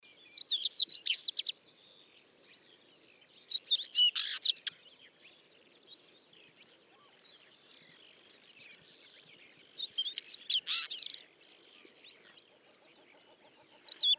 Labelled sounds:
Siberian Stonechat (Saxicola maurus)
- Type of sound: song
- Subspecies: maurus
- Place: Zolotaya Niva, Kazakhstan
- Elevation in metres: 167
- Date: 2011-05-09 07:36